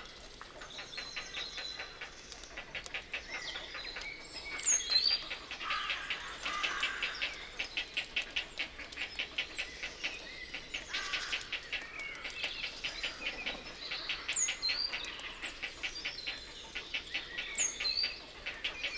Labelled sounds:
Grey Heron (Ardea cinerea)